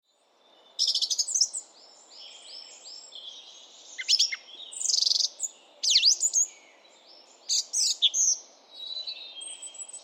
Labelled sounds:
Song Thrush (Turdus philomelos)
- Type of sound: song
- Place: Sisalde, Ames, A Coruña, Galicia, Spain
- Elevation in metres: 30
- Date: 2022-01-26 18:30
- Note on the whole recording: Strident phrases with few repetitions. D zone. HPF 1100 Hz